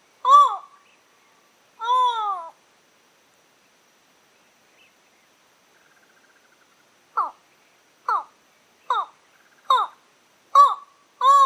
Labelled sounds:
Collared Forest Falcon (Micrastur semitorquatus)
- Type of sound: song